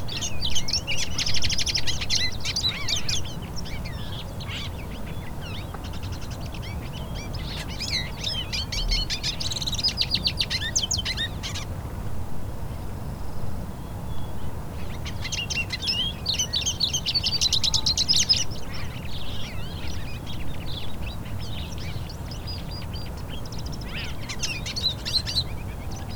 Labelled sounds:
Hooded Siskin (Spinus magellanicus)
- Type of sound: song